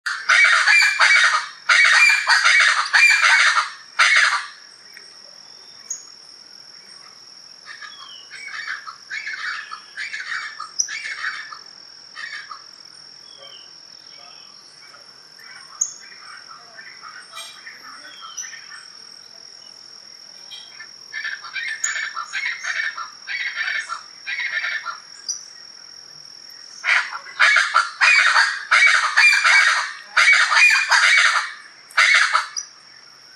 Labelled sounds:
Scaled Chachalaca (Ortalis squamata)
- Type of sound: song
- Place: Florianópolis, Pousada sitio dos tucanos, Santa Catarina, Brazil
- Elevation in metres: 20
- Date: 2018-04-15 8:11